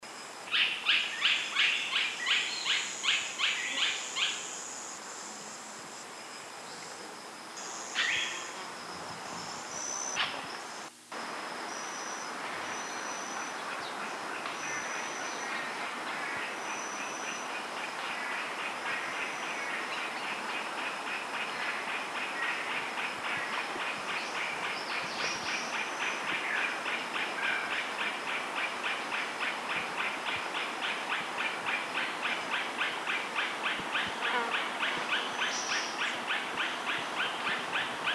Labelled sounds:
Plain-winged Woodcreeper (Dendrocincla turdina)
- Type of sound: call, song
- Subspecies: taunayi
- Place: Serra do Quengo, Usina Frei Caneca, Jaqueira, Pernambuco, Brazil
- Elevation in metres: 750
- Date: 2003-10-03 11:15
- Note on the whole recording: DCB 458-14, natural and after play-back